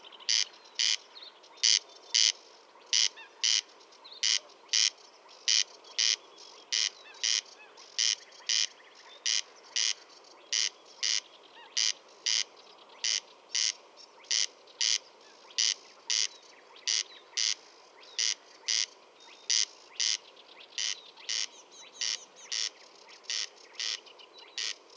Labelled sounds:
Corn Crake (Crex crex)
- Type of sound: song